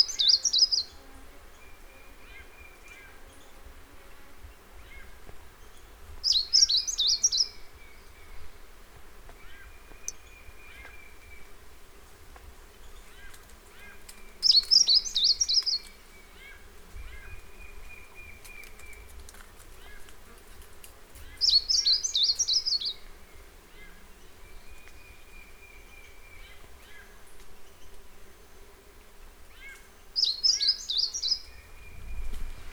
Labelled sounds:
Blackish-blue Seedeater (Amaurospiza moesta)
- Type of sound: song